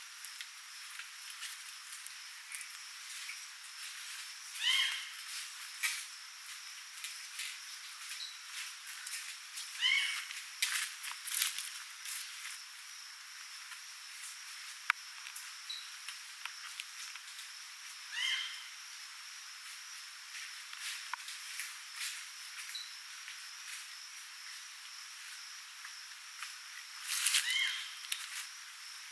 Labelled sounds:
Guianan Cock-of-the-rock (Rupicola rupicola)
- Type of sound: call